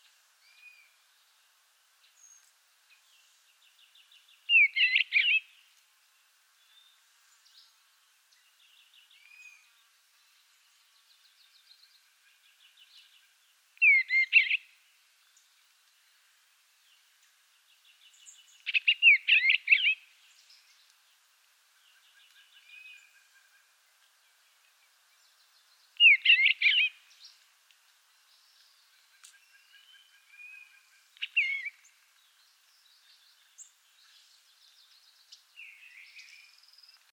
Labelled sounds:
Eastern Bluebird (Sialia sialis)
- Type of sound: song